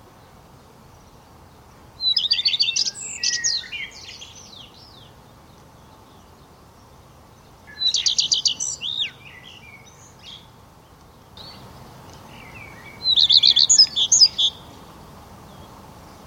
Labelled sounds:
Common Redstart (Phoenicurus phoenicurus)
- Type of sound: song